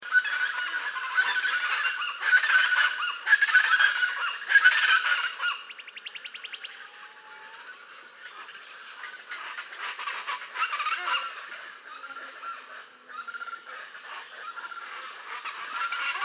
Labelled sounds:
Rufous-bellied Chachalaca (Ortalis wagleri)
- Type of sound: call, song
- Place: Pichilingue Road, Sinaloa, Mexico
- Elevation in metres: 200
- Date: 2019-04-18 09:05
- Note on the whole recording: at least five groups audible around me; interval shortened at 8:39